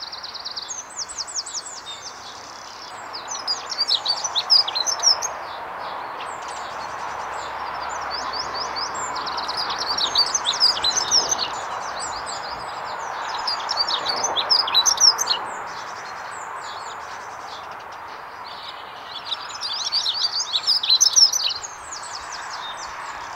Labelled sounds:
Dunnock (Prunella modularis)
- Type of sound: song